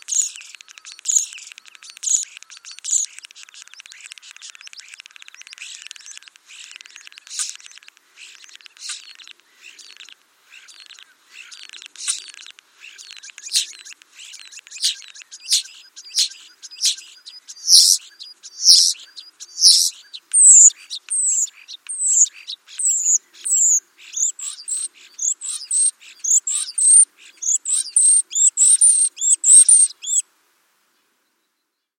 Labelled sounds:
Common Starling (Sturnus vulgaris)
- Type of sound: song